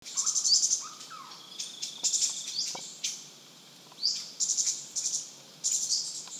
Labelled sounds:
Salvadori's Antwren (Myrmotherula minor)
- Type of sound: call
- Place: São Miguel Arcanjo, São Paulo, Brazil
- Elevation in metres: 800
- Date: 2020-06-19 06:30
- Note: FCF 2851